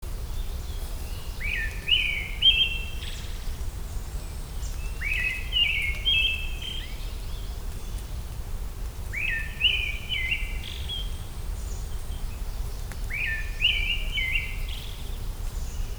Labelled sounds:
Pale Thrush (Turdus pallidus)
- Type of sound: song
- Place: Gornyy Khutor, Chernigovskiy rayon, Primorskiy kray, Russian Federation
- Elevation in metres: 180
- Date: 2015-05-21 08:30